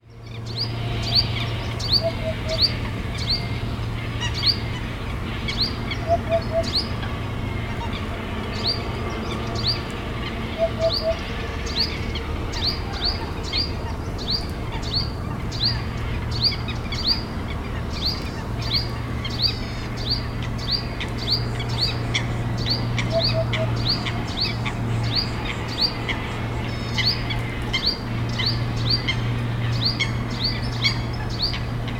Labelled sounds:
Eurasian Hoopoe (Upupa epops)
- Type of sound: song
- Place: Sultanpur National Park, India
- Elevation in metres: 220
- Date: 2017-02-08 13:00